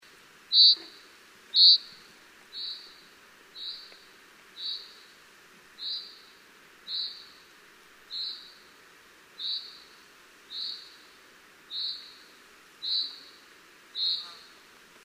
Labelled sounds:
Common Chaffinch (Fringilla coelebs)
- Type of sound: call
- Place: Les Rousses, Jura, Bourgogne Franche-Comté, France
- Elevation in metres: 1200
- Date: 2013-08-05 07:56